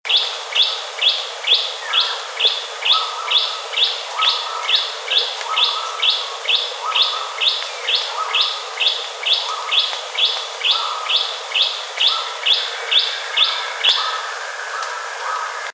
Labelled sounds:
Clicking Shrike-babbler (Pteruthius intermedius)
- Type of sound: song
- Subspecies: intermedius
- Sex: male
- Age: adult
- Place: Măng Cành, Kon Plông District, Kon Tum, Vietnam
- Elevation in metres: 1300
- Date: 2023-03-14 08:00